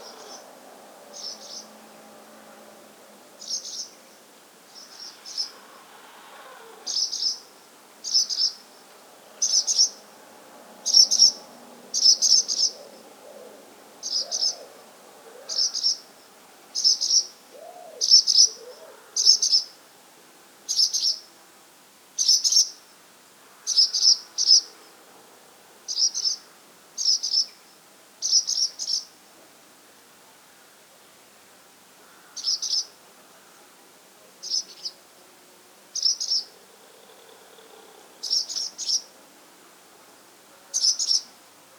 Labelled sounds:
Barn Swallow (Hirundo rustica)